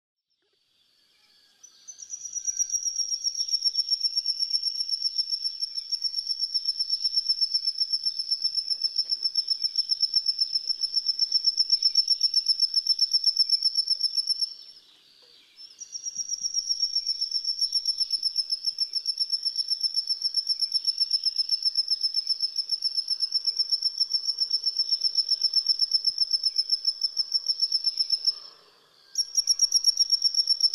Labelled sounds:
Pennant-winged Nightjar (Caprimulgus vexillarius)
- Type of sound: song
- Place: Kawambwa area, Luapula province, Zambia
- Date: 2016-09-17 05:15